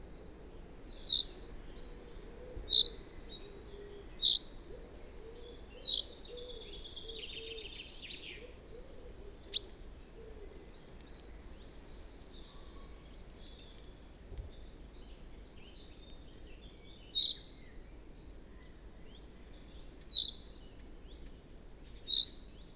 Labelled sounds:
Common Chaffinch (Fringilla coelebs)
- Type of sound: call
- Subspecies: coelebs
- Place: Redale District (near West Lutton), North Yorkshire, England, United Kingdom
- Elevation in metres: 100
- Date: 2021-04-28 07:26